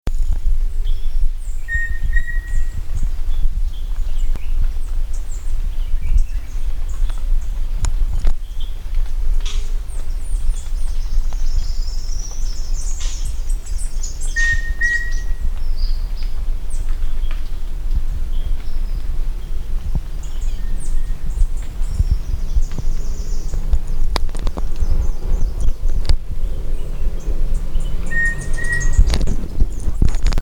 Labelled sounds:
Rufous-breasted Antthrush (Formicarius rufipectus)
- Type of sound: song
- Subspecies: carrikeri
- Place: Mindo, Pichincha, Ecuador
- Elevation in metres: 1550
- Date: 2003-01-27 8:00